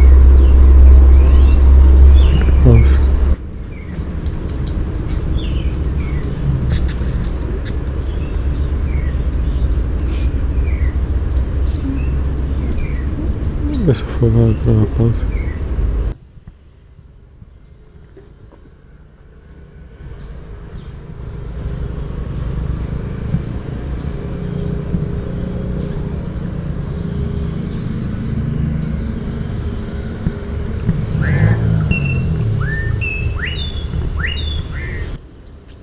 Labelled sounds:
Scaly-breasted Hummingbird (Phaeochroa cuvierii)
- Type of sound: song